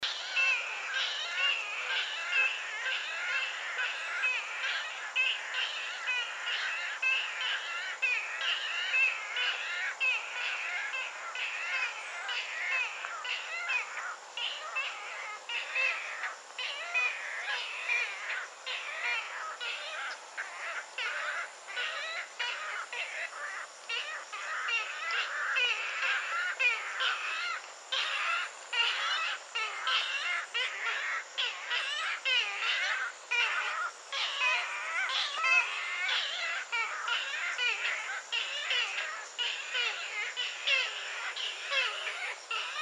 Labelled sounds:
Isabelline Bush-hen (Amaurornis isabellina)
- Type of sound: call
- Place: Tambun, West Dumoga, North Sulawesi, Indonesia
- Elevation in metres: 160
- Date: 2014-08-18 16:46